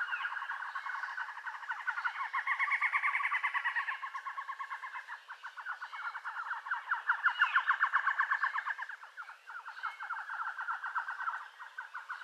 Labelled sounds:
Citreoline Trogon (Trogon citreolus)